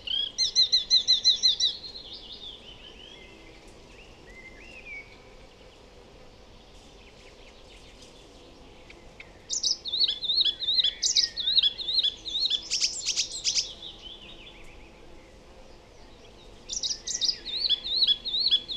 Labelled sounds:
Icterine Warbler (Hippolais icterina)
- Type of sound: song